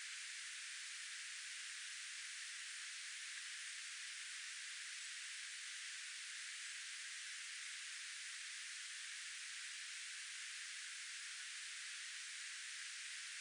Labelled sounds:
European Crested Tit (Lophophanes cristatus)
- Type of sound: song